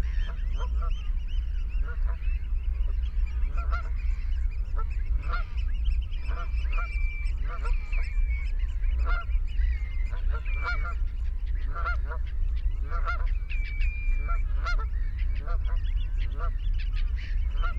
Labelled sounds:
Black-headed Gull (Chroicocephalus ridibundus)